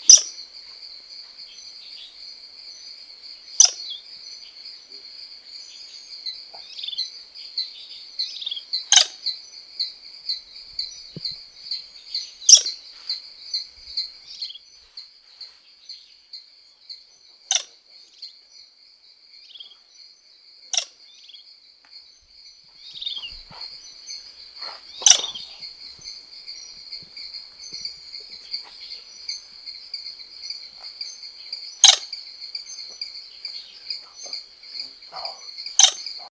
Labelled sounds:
Blue Coua (Coua caerulea)
- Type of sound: alarm call